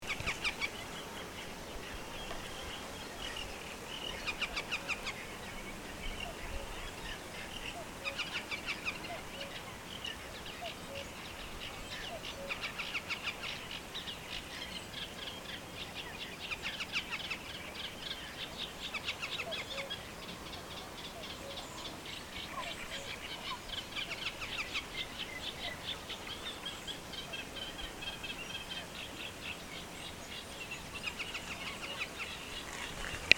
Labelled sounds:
Western Marsh Harrier (Circus aeruginosus)
- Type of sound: alarm call
- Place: Gmina Orońsko (near Orońsko), szydłowiecki, mazowieckie, Poland
- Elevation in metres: 170
- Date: 2015-05-27 18:30